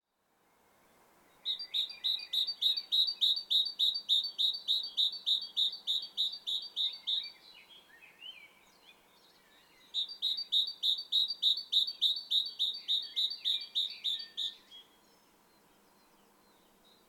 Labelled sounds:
Great Tit (Parus major)
- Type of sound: song
- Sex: male
- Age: adult
- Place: Minde, Bergen, Vestland, Norway
- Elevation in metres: 90
- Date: 2021-05-05 06:00
- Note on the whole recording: Four different song themes uttered by the same bird. Sequences merged